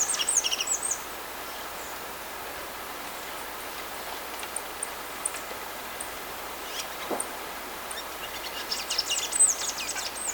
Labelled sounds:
Palm Tanager (Thraupis palmarum)
- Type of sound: song